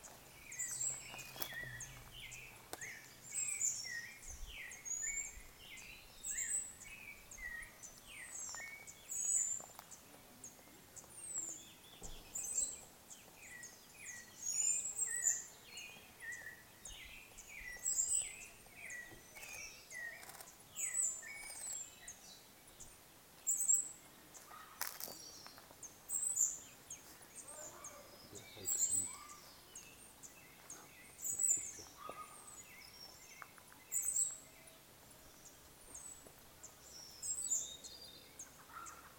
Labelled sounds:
Wrenthrush (Zeledonia coronata)
- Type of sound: masl approx song